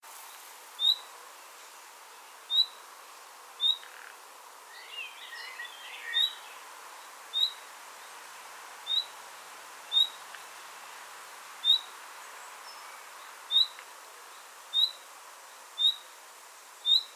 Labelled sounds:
Common Nightingale (Luscinia megarhynchos)
- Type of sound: alarm call, call
- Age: adult
- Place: Great Britain (near Martlesham), Suffolk, England, United Kingdom
- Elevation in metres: 30
- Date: 2020-06-01 19:00
- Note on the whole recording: Habitat: Woodland & bushes strip next to heath. Recorded at 192K in WAV; converted down to 48K MP3 for uploading. Tascam DR-100MKIII – Professional Handheld Recorder Rycote 055384 Mini Windjammer